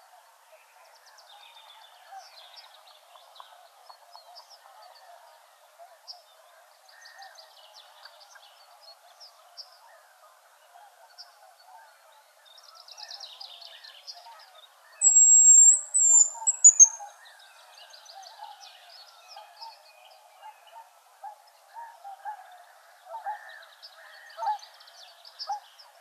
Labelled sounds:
Hazel Grouse (Tetrastes bonasia)
- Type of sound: song